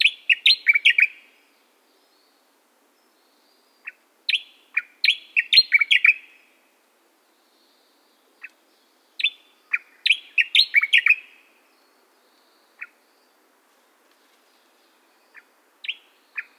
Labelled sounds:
Sakhalin Grasshopper Warbler (Helopsaltes amnicola)
- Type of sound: song